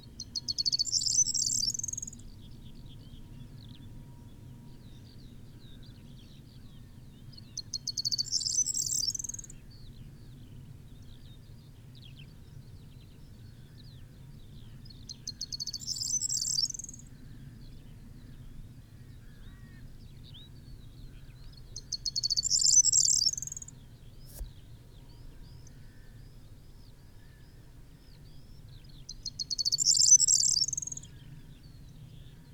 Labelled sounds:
Corn Bunting (Emberiza calandra)
- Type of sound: song